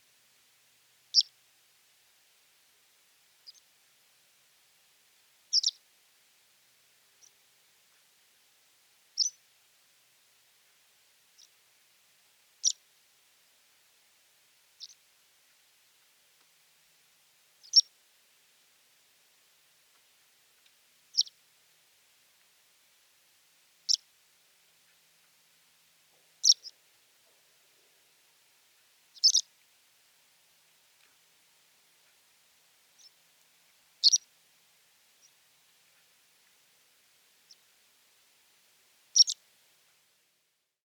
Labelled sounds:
Horned Lark (Eremophila alpestris)
- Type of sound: call